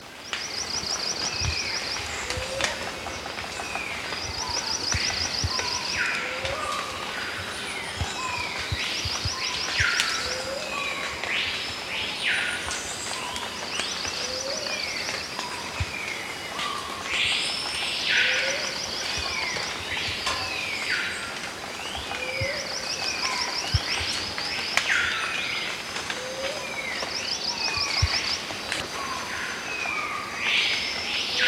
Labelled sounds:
Tooth-billed Wren (Odontorchilus cinereus)
- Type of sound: song
- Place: Rio Cristalino Jungle Lodge, Mato Grosso, Brazil
- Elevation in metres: 200
- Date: 2005-07-21 07:00
- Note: ID certainty 100%. (Archiv. tape 372 side A track 7 seq. A)